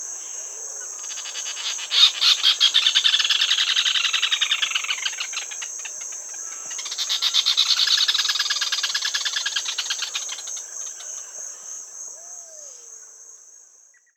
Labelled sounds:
White-bellied Spinetail (Mazaria propinqua)
- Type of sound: song
- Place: El Eden, Orellana, Orellana, Ecuador
- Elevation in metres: 220
- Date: 2022-01-27 07:30